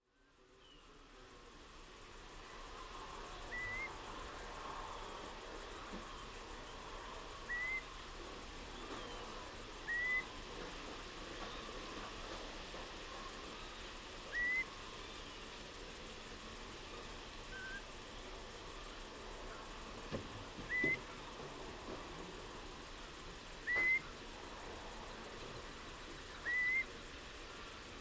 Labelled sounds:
European Golden Plover (Pluvialis apricaria)
- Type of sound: nocturnal flight call
- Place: Nij Altoenae, Langhuisterweg (near Sint Annaparochie), Waadhoeke, Friesland, Netherlands
- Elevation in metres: 0
- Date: 2023-09-01 21:29
- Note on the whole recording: Recorded during nocturnal migration recording at a holiday home